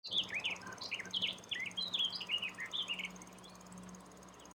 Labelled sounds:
Garden Warbler (Sylvia borin)
- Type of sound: song
- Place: Münster-Geschinen, Goms, Wallis, Switzerland
- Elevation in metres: 1300
- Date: 2017-06-13 15:00
- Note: Biotope. Song: trtrtrtrtrtrtrtrtrtrtrtrtrtr maybe a Common Grasshoper Warbler ?